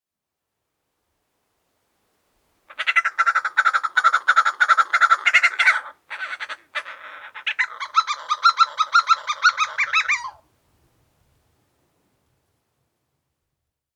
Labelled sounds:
Fluttering Shearwater (Puffinus gavia)
- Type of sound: duet
- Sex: female, male
- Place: Maud Island, Marlborough District, Marlborough, New Zealand
- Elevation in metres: 60
- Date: 2021-08-03 21:30
- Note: Only pair present in a very small colony on this night, only calling occasionally during the night. Presumably female first followed by the male